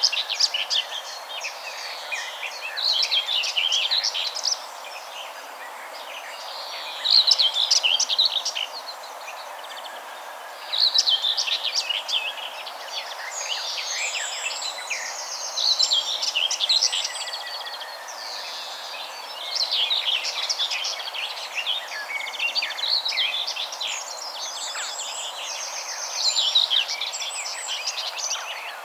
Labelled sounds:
Common Whitethroat (Curruca communis)
- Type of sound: song